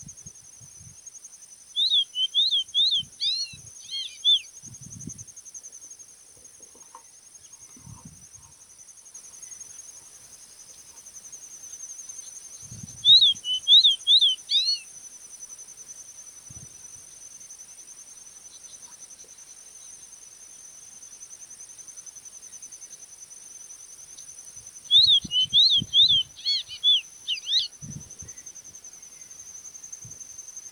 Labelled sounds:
Ibera Seedeater (Sporophila digiacomoi)
- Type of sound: song
- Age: adult
- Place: Mercedes, Corrientes, Argentina
- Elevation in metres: 70
- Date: 2019-11-14 08:53